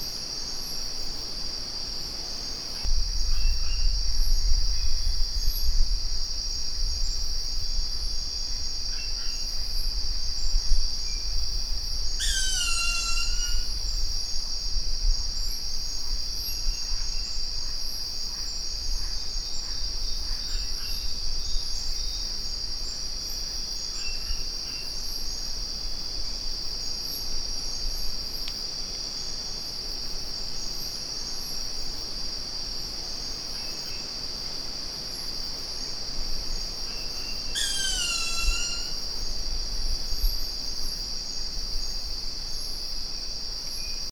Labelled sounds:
Fearful Owl (Asio solomonensis)